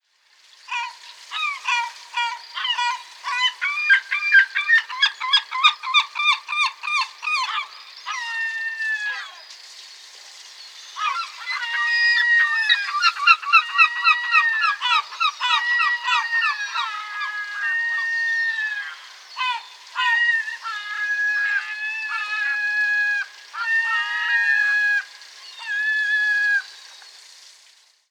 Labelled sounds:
European Herring Gull (Larus argentatus)
- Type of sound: song
- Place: Træna, Nordland, Norway
- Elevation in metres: 0
- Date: 2015-08-23 17:00